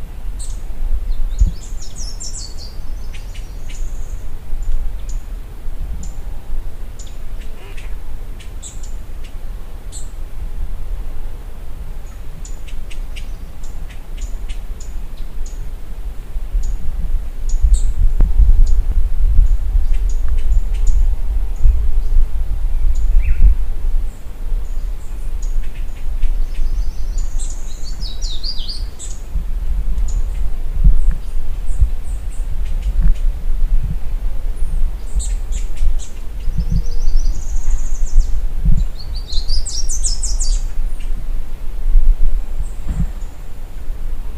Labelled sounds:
Golden-crowned Warbler (Basileuterus culicivorus)